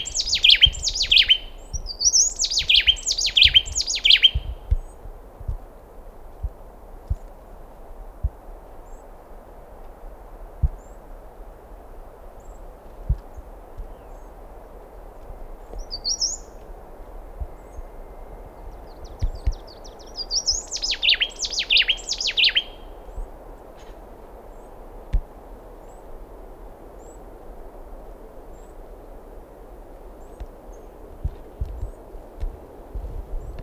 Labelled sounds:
Cabanis's Wren (Cantorchilus modestus)
- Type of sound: song
- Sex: female, male
- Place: Cayo; Mountain Pine Ridge Forest Reserve, Cooma Cairn Road, Belize
- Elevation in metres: 535
- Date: 2016-05-11 10:30
- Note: Duet. Approximately 5 feet away. Sparse, open pine forest with dense understory. Same pair as XC319019, XC319020, XC319021, XC319023, XC319026. Field Number: BZ2016 JRS 053